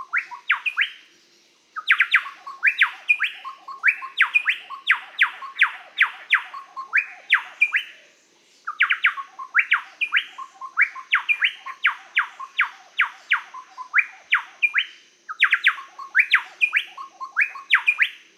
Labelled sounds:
Chowchilla (Orthonyx spaldingii)
- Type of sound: song